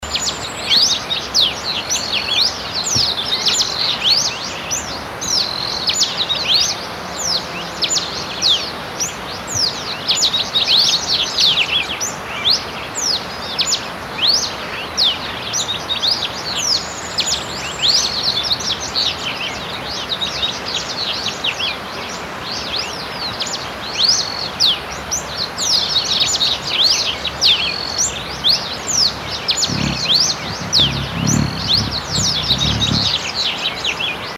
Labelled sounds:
Ringed Warbling Finch (Microspingus torquatus)
- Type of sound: song
- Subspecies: torquatus
- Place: Chuquisaca: Cerro Palmarcito, Bolivia
- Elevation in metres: 2450
- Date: 1995-03-16
- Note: Arid and deciduous scrub and small groves. Ref.: NK CVIIIA 48-53